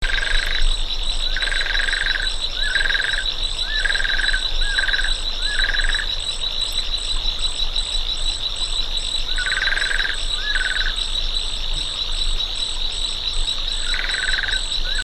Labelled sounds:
Sunbittern (Eurypyga helias)
- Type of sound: alarm call
- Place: rio Casca, Chapada dos Guimarães municipaliity, Mato Grosso State, Brazil
- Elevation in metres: 375
- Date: 2009-11-09 18:00